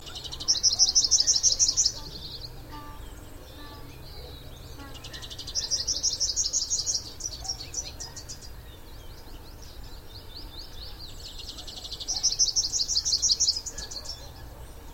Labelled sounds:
Rufous-capped Warbler (Basileuterus rufifrons)
- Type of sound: song
- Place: San Augustin Etla, camino al bosque, Mexico
- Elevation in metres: 1900
- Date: 2015-07-07 09:30
- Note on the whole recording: wildtronics. 100% sure id